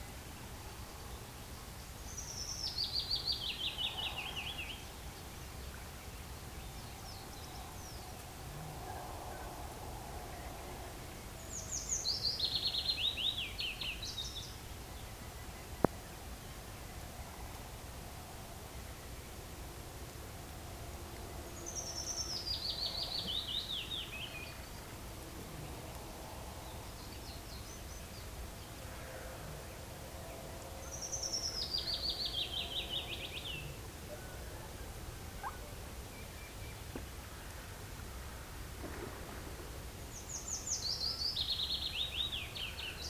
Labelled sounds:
Willow Warbler (Phylloscopus trochilus)
- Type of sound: song